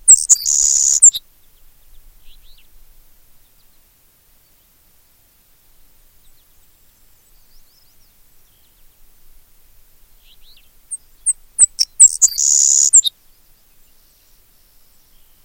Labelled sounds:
Savannah Sparrow (Passerculus sandwichensis)
- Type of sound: song